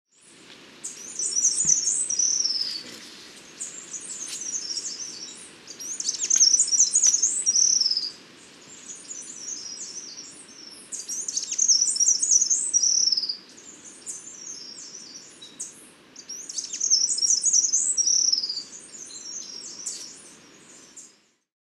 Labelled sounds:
Ochraceous Wren (Troglodytes ochraceus)
- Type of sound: song
- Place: Altos del Maria area, Panama
- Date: 2015-02-26 16:00